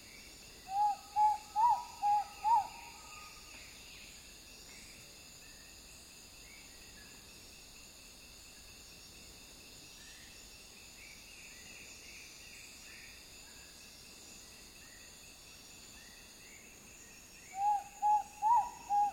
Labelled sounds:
Spotted Antpitta (Hylopezus macularius)